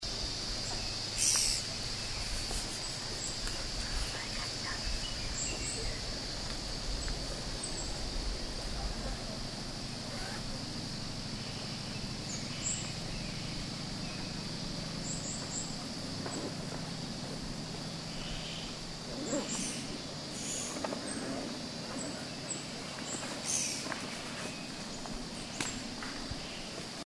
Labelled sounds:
Japanese Pygmy Woodpecker (Yungipicus kizuki)
- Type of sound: call
- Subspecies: seebohmi
- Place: Hachiōji-shi, Tōkyō-to, Japan
- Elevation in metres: 480
- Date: 2014-08-25 12:36